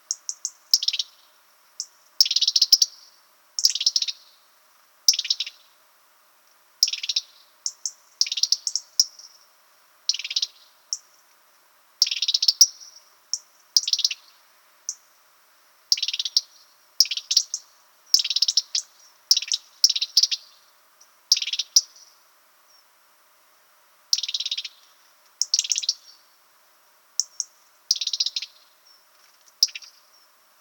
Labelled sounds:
European Robin (Erithacus rubecula)